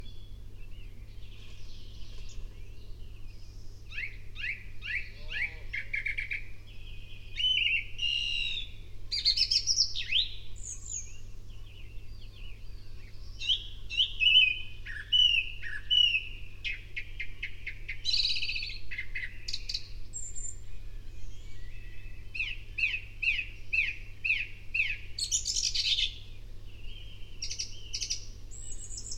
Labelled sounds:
Song Thrush (Turdus philomelos)
- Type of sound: dawn song
- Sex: male
- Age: adult
- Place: Copper Lane, Meath, County Meath, Ireland
- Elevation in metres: 90
- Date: 2022-06-28 05:30